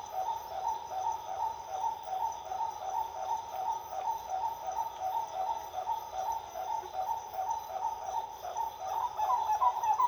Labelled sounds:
Spot-winged Wood Quail (Odontophorus capueira)